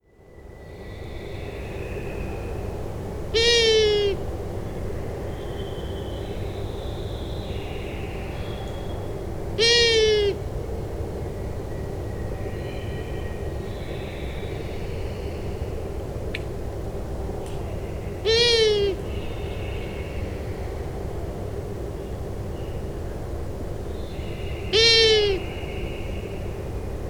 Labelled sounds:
Long-eared Owl (Asio otus)
- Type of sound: call
- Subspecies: otus
- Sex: female
- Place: Strenzfeld, Sachsen-Anhalt, Germany
- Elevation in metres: 80
- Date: 2016-05-02 23:19
- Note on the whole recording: Flies off at 0:29